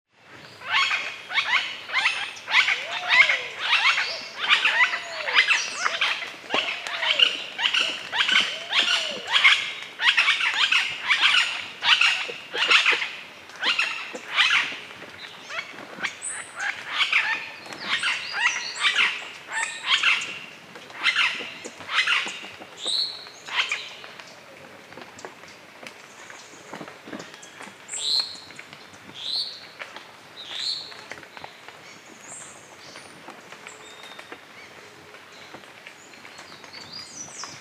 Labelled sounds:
Blond-crested Woodpecker (Celeus flavescens)
- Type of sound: call
- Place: Parque Natural Augusto Rushi, São José dos Campos, SP, Brazil
- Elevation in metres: 750
- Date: 2016-08-05 07:30
- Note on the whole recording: Observado 4 indivíduos em uma provável disputa de território